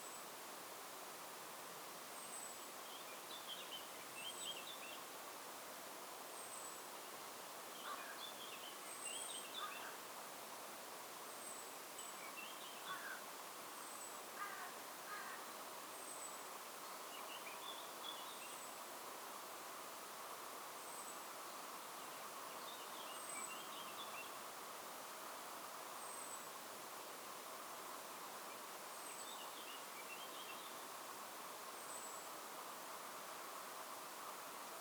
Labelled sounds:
European Robin (Erithacus rubecula)
- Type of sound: call